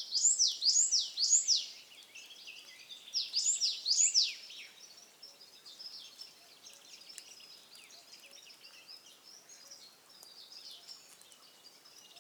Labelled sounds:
Coal Tit (Periparus ater)
- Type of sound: song